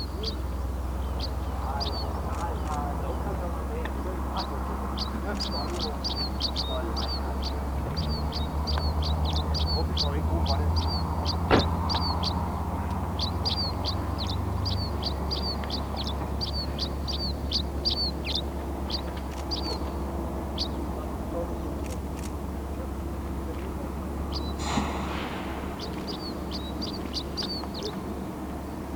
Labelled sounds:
Rufous-necked Snowfinch (Pyrgilauda ruficollis)
- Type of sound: song